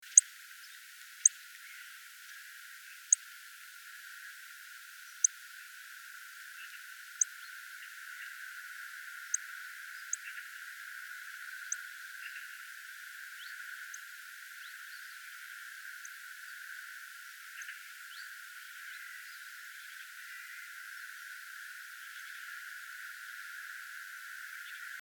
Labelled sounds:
Little Bunting (Emberiza pusilla)
- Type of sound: call
- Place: Forêt Domaniale des Trois Pignons (near Arbonne-la-Forêt), Seine-et-Marne, Île-de-France, France
- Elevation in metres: 70
- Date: 2008-09-15 08:00
- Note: In migratory flight